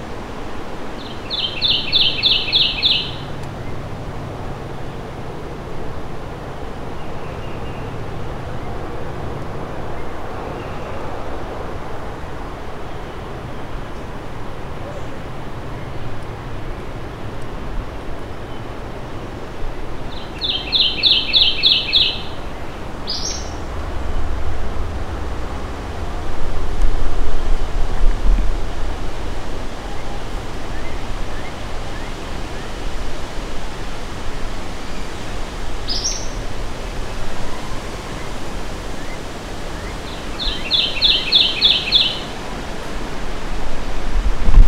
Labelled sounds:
Kentucky Warbler (Geothlypis formosa)
- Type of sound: song